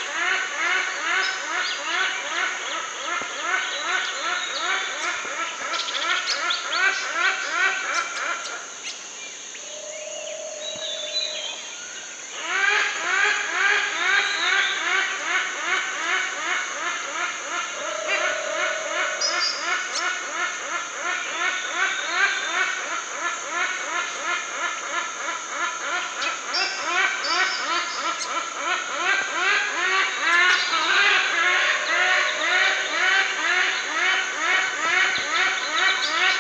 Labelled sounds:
Black-and-white-casqued Hornbill (Bycanistes subcylindricus)
- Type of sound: song